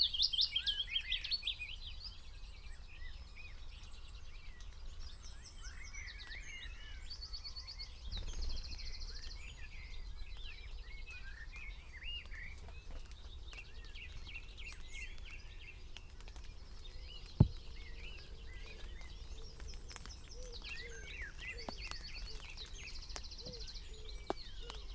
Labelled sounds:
Willow Warbler (Phylloscopus trochilus)
- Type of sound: song